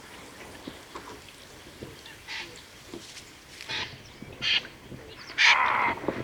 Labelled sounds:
Common Snipe (Gallinago gallinago)
- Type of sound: flight call
- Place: Vauvert, Gard, Occitanie, France
- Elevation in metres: 0
- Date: 2017-07-22 06:30